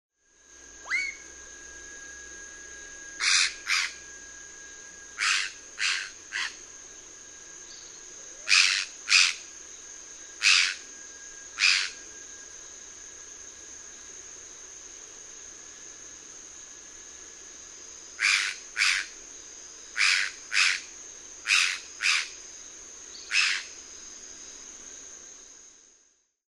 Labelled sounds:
White-throated Magpie-Jay (Calocitta formosa)
- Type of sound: call
- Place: RNP Los Tarrales, Suchitepéquez, Guatemala
- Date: 2024-02-10 18:00